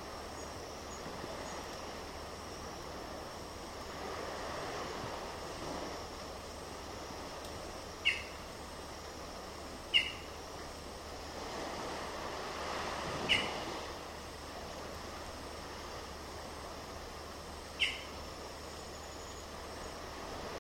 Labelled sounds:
Kadavu Honeyeater (Meliphacator provocator)
- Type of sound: call